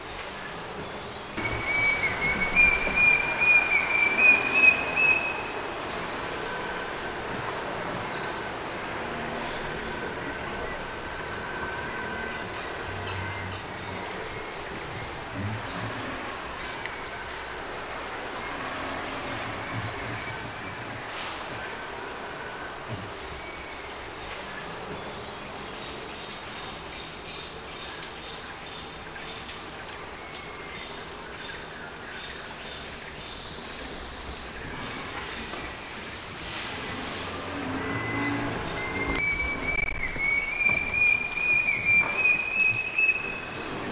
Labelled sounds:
Plaintive Cuckoo (Cacomantis merulinus)
- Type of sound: song
- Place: Menanggol tributary, Lower Kinabatangan River, Sabah, Borneo, Malaysia
- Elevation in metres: 10
- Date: 2013-08-21 08:00